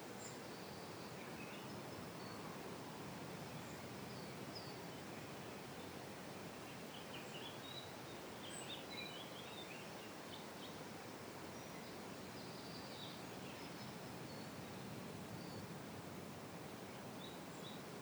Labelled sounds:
Spotted Flycatcher (Muscicapa striata)
- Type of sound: call